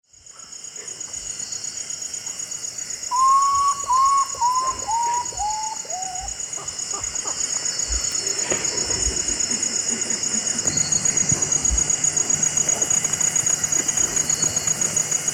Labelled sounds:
Common Potoo (Nyctibius griseus)
- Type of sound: song
- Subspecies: griseus
- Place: Orellana: Laguna Añangu ('Napo Wildlife Center'), s-bank Río Napo, Ecuador
- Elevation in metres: 230
- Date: 1995-12-12 18:30